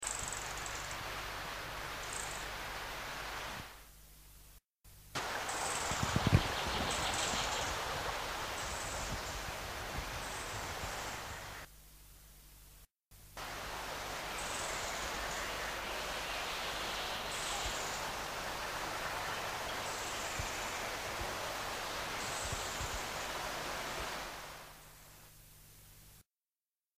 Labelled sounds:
Swynnerton's Robin (Swynnertonia swynnertoni)
- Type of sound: call
- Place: Ndundulu, Udzungwa Mts, Iringa Region, Tanzania
- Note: First recording clean, second recording mic noise with EF warbler, third recording with weak L. Turaco